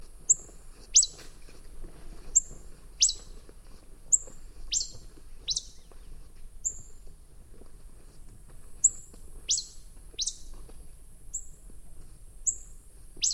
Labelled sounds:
Bridled Sparrow (Peucaea mystacalis)
- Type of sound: call
- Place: canyon del sabino Santa María Tecomavaca, Santa María Tecomavaca, Oaxaca, Mexico
- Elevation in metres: 650
- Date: 2016-05-22 09:30
- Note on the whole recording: wildtronics mono amplyfied and Dr05